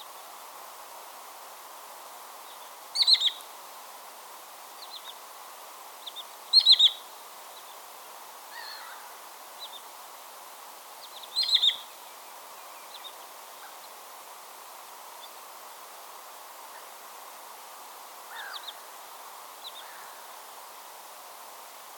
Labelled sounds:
Wood Sandpiper (Tringa glareola)